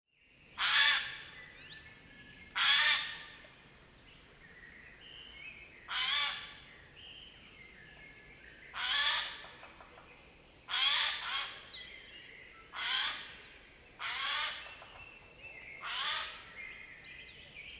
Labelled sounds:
Eurasian Jay (Garrulus glandarius)
- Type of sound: call
- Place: Belvis, Aude, Occitanie, France
- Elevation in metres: 1000
- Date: 2023-04-10 09:50
- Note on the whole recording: High-pass filtered. dcr302 + stereo clippy em172